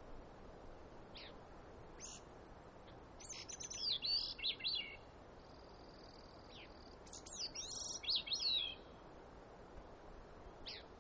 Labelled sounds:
Grey-cheeked Thrush (Catharus minimus)